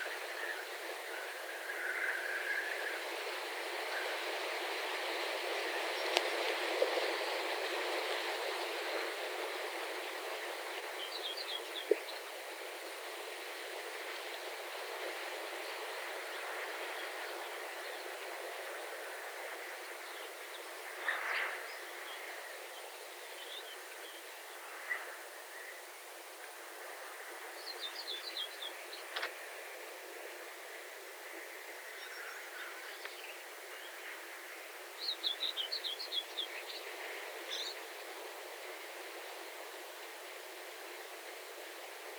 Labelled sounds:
Common Whitethroat (Curruca communis)